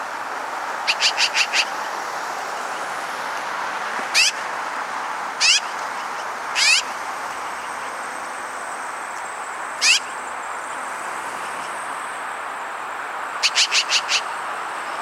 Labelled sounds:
Black-billed Magpie (Pica hudsonia)
- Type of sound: call
- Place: Lafayette, Boulder County, Colorado, United States
- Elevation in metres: 1600
- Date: 2021-01-29 09:01
- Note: Utterances of an apparent adult (but how do you separate the formative birds in January?) magpie near the McDonald's just off the Walmart property